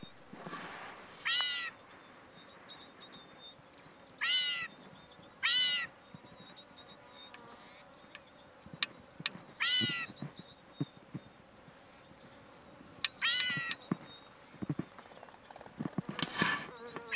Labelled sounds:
Cape Longclaw (Macronyx capensis)
- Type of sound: call
- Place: Port Elizabeth, Port Elizabeth, Eastern Cape, South Africa
- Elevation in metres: 10
- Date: 2015-11-30 10:00
- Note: Bird stationary on ground in sparse grassland